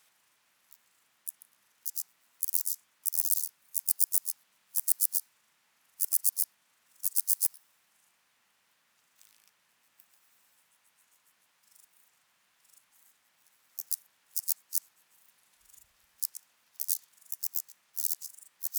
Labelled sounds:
Heath Grasshopper (Chorthippus vagans)
- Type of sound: calling song
- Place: Arrondissement de Nice (near Tende), Alpes-Maritimes, Provence-Alpes-Côte d'Azur, France
- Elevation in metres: 1700
- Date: 2023-08-23 08:00